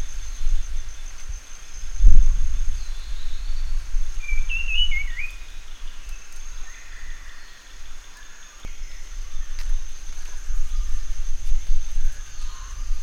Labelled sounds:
Rufous-throated Fulvetta (Schoeniparus rufogularis)
- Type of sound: song